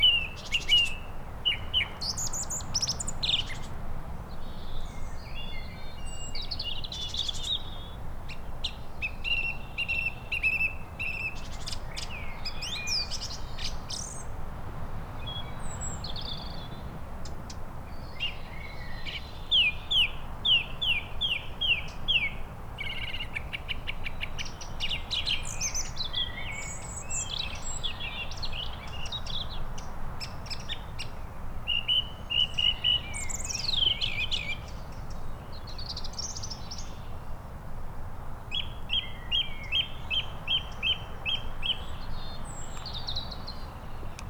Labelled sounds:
Song Thrush (Turdus philomelos)
- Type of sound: song
- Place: Saint-Pierre-Quiberon, Morbihan, Bretagne, France
- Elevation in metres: 10
- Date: 2017-04-07 18:00
- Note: ME66/K6 Sennheiser + Zoom H4N